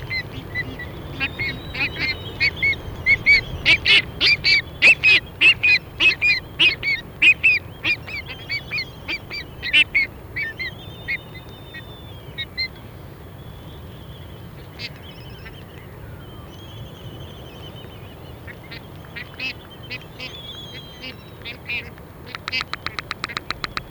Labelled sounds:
Black-footed Albatross (Phoebastria nigripes)
- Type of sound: call